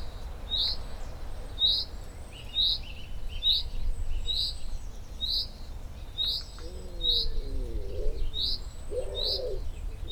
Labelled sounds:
Common Chaffinch (Fringilla coelebs)